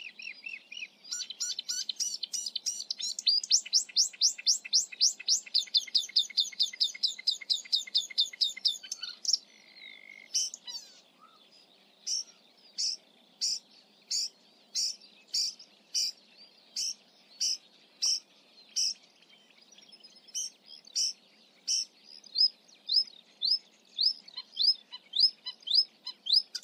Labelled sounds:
Marsh Warbler (Acrocephalus palustris)
- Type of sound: song